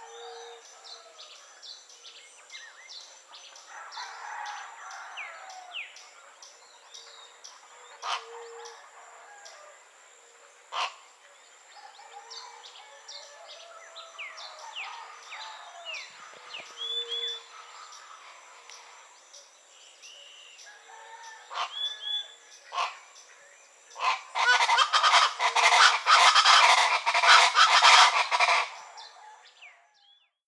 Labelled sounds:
Colombian Chachalaca (Ortalis columbiana)
- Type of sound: song